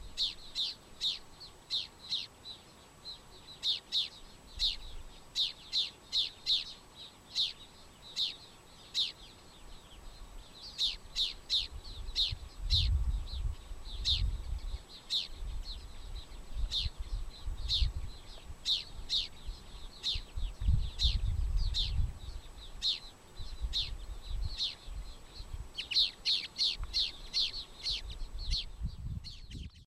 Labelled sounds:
Brandt's Mountain Finch (Leucosticte brandti)